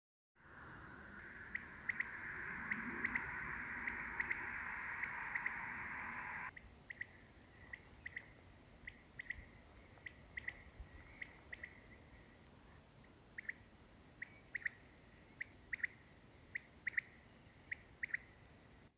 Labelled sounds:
Common Quail (Coturnix coturnix)
- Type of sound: song
- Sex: male
- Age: adult
- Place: Krymla/Fågelskog Trosa, Trosa Municipality, Södermanland County, Sweden
- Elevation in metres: 0
- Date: 2022-05-27 22:00